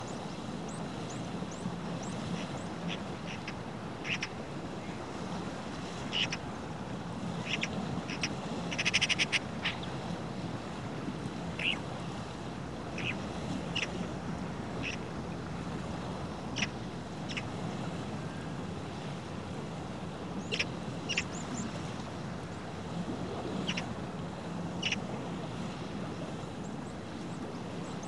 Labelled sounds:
Eurasian Magpie (Pica pica)
- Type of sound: call
- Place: Ballyvoge, Cork, County Cork, Ireland
- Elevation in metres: 20
- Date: 2022-08-30 07:00